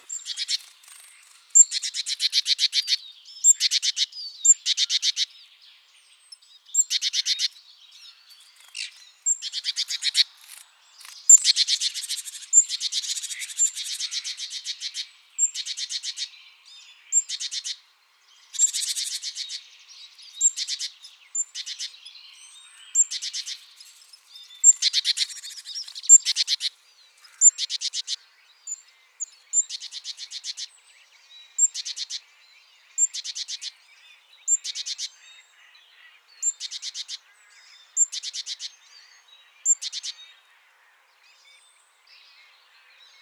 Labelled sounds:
Great Tit (Parus major)
- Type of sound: alarm call, call
- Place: Włodawa (near Wlodawa), włodawski, lubelskie, Poland
- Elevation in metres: 160
- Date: 2019-03-23 07:00